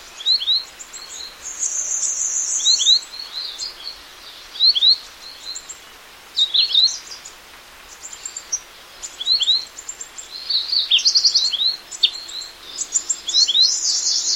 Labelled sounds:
Long-tailed Minivet (Pericrocotus ethologus)
- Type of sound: call
- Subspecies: ethologus
- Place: Erlangshan, Sichuan, China
- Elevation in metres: 2600
- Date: 2015-06-08 11:00